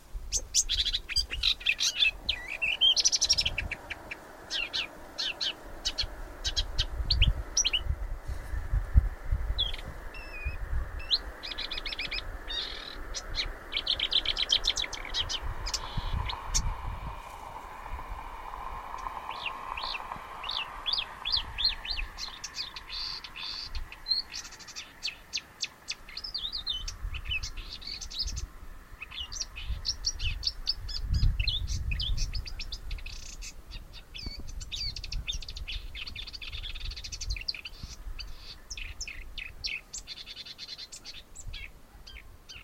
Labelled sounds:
Marsh Warbler (Acrocephalus palustris)
- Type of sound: song